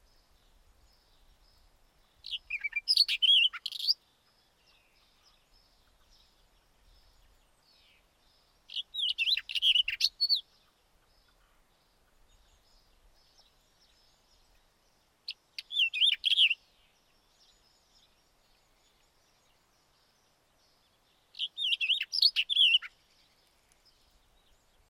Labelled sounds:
Black Wheatear (Oenanthe leucura)
- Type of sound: song